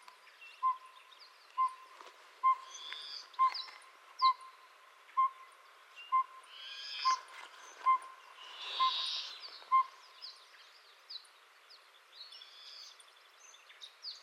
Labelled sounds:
Northern Pygmy Owl (Glaucidium californicum)
- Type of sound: song